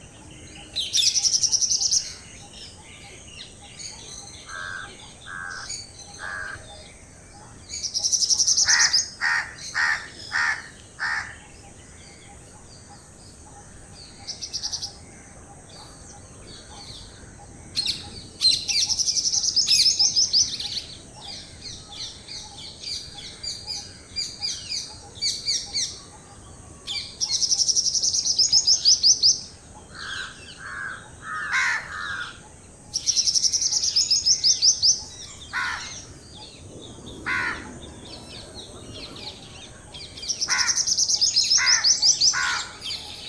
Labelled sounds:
Purple Sunbird (Cinnyris asiaticus)
- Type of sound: call
- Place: IIT Madras, Chennai, Tamil Nadu, India
- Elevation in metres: 10
- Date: 2019-01-23 08:22